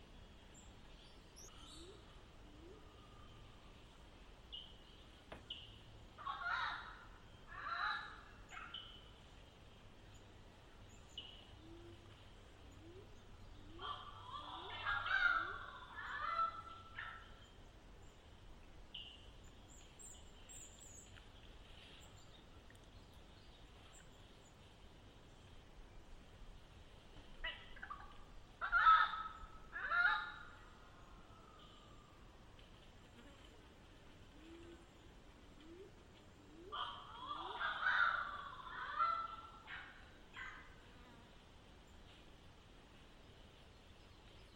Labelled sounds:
Orange-footed Scrubfowl (Megapodius reinwardt)
- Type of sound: call